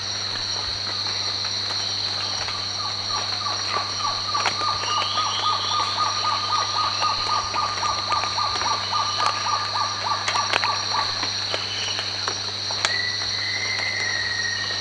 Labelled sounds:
Green-backed Trogon (Trogon viridis)
- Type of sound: call
- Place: Yasuni Research Station, Ecuador
- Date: 2002-09-26 07:25
- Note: Certainty: 90%. single burst of calling. Habitat: Evergreen lowland forest, Terra firme forest, Ridge-top. Ref: EC02B440